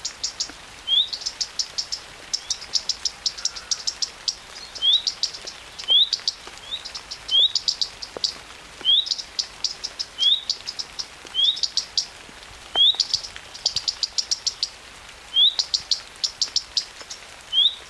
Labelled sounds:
Common Redstart (Phoenicurus phoenicurus)